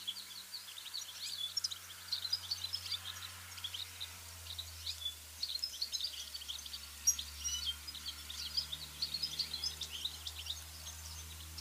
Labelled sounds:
European Goldfinch (Carduelis carduelis)